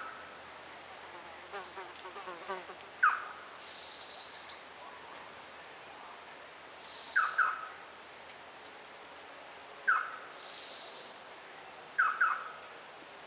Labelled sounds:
Orange-breasted Trogon (Harpactes oreskios)
- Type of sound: call